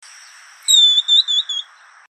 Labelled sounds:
Cinnamon Becard (Pachyramphus cinnamomeus)
- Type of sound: song
- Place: Hotel Valle Escondido, Costa Rica
- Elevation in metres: 400
- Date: 2002-07-19